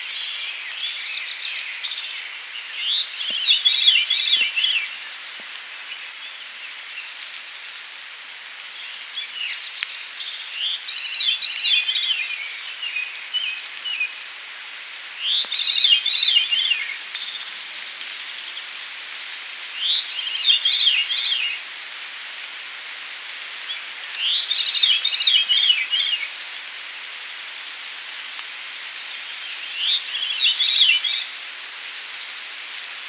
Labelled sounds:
Veery (Catharus fuscescens)